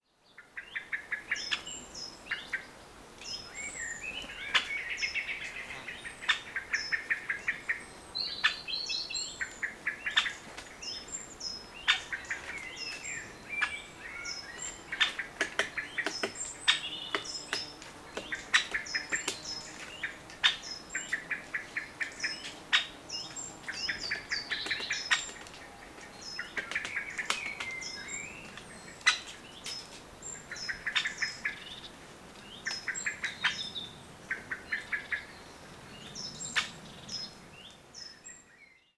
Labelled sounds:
Great Spotted Woodpecker (Dendrocopos major)
- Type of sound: call
- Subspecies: numidus
- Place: Ain Draham, Jendouba, Tunisia
- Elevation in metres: 650
- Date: 2015-05-13 18:00